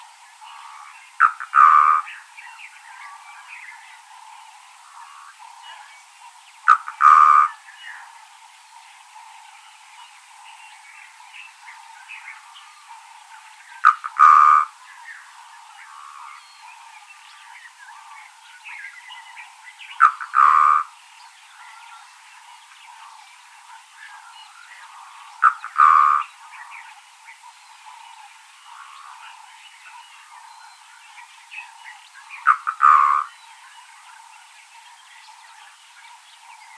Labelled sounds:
Slate-colored Boubou (Laniarius funebris)
- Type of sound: call
- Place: Ngorongoro, Arusha Region, Tanzania
- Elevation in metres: 1500
- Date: 2018-06-12 06:30
- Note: In front of our lodge at sunrise